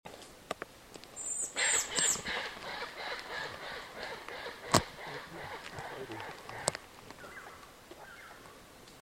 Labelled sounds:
Greater Vasa Parrot (Coracopsis vasa)
- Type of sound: call
- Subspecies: comorensis
- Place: Mt Karthala, Comoros
- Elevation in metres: 2300
- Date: 2014-12-06 16:00
- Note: Presumed to be Greater due to the harshness of the call, reminds me a bit of an Eclectus Parrot, not as musical or high-pitched as Lesser Vasa